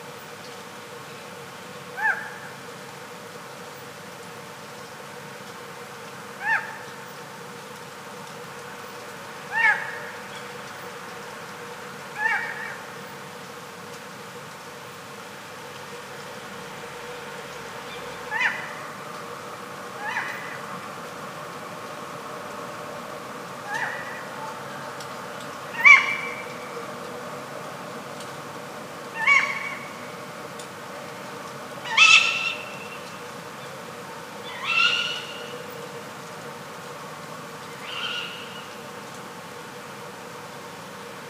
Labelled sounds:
Tawny Owl (Strix aluco)
- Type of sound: call
- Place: Montpellier, Hérault, Occitanie, France
- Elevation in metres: 40
- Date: 2022-08-20 06:09